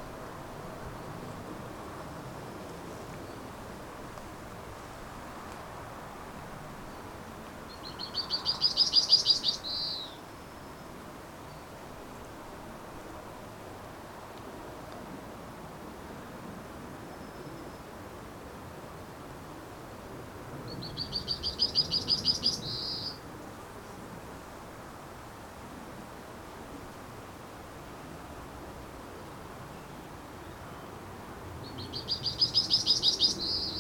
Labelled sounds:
Yellowhammer (Emberiza citrinella)